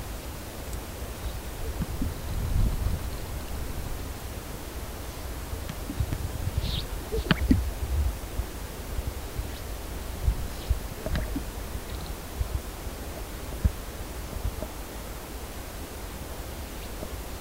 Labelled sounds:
Sage Grouse (Centrocercus urophasianus)
- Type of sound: Song?